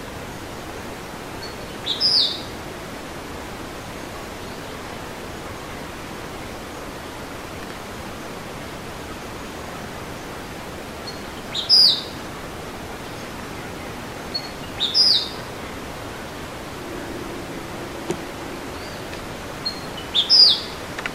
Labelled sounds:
Eastern Bristlebird (Dasyornis brachypterus)
- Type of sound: song